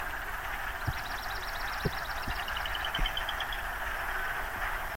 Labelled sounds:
Swamp Sparrow (Melospiza georgiana)
- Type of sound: song
- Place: Wood Buffalo (near Fort McMurray), Division No. 16, Alberta, Canada
- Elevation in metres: 260
- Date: 2015-05-09 22:00